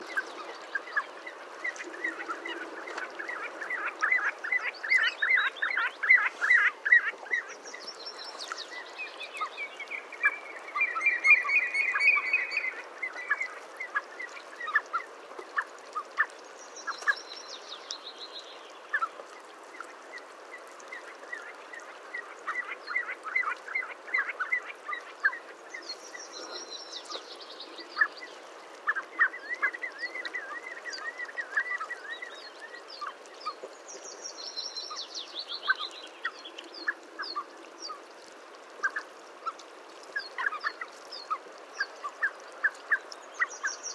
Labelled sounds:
Red Knot (Calidris canutus)
- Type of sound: Feeding flock, call
- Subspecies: islandica
- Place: Balsnes, Tromsø, Troms, Norway
- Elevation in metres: 0
- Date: 2018-05-23 04:30
- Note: Zoom F4, Telinga Pro-X